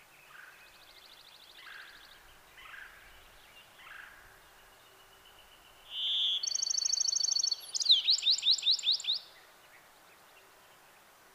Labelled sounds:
Bachman's Sparrow (Peucaea aestivalis)
- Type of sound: song